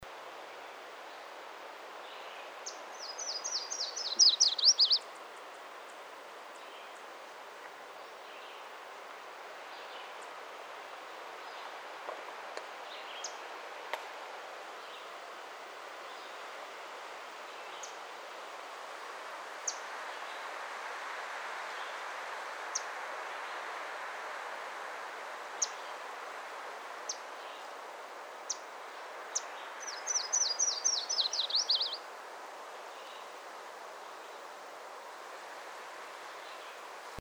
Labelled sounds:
Yellow-throated Warbler (Setophaga dominica)
- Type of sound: call, song
- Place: Oakland, Yalobusha County, Mississippi, United States
- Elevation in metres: 90
- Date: 2016-05-04 14:30
- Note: Natural sound. Bird moving around in the lower branches of a loblolly pine near the access road. Mixed oak-hickory forest along the banks of a large flood control reservoir. Edited in Adobe Audition. Butterworth high-pass filter, order 3, cutoff frequency 1kHz Fostex FR-2 digital recorder with Sennheiser microphone and Telinga pro 22" parabolic reflector